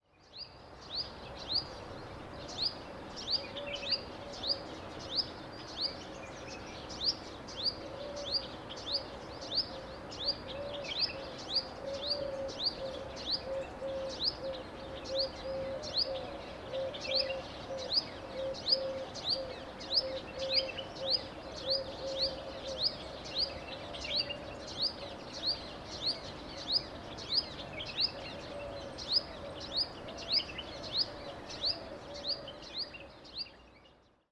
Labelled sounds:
Purple Sunbird (Cinnyris asiaticus)
- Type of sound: call
- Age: adult
- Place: Mushreef Palace Gardens, United Arab Emirates
- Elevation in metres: 0
- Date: 2021-02-10 07:30
- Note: Calling bird not long after dawn, in canopy of trees in shady woodland. Also Eurasian Collared Dove, White-eared Bulbul, House Sparrow